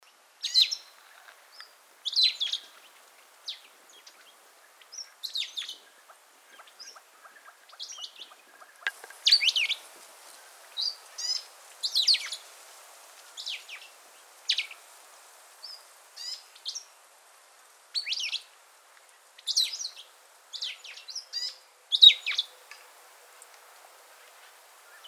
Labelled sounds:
Bristle-crowned Starling (Onychognathus salvadorii)
- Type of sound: call
- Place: Bale, Oromia, Ethiopia
- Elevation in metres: 1200
- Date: 2015-01-14 12:46